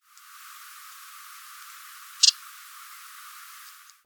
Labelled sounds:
Ruby-crowned Kinglet (Corthylio calendula)
- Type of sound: Call
- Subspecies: grinnelli
- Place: Devil's Canyon Campground, San Juan County, Utah, United States
- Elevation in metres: 2200
- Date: 2011-04-02 09:45
- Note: Single 'jidit' call